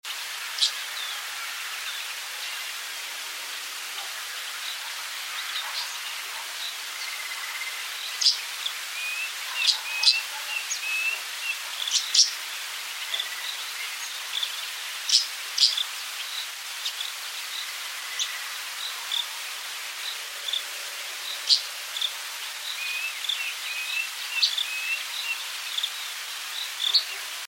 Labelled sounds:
Speckled Mousebird (Colius striatus)
- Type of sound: call
- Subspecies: striatus
- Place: Nahoon Nature Reserve, South Africa
- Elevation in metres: 30
- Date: 2010-01-10 6:36